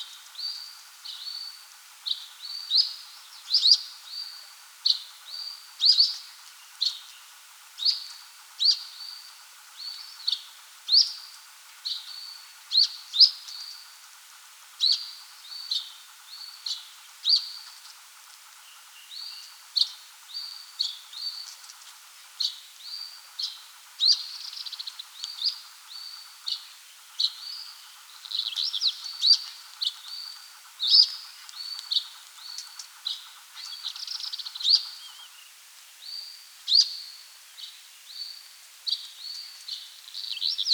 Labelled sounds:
Eurasian Crag Martin (Ptyonoprogne rupestris)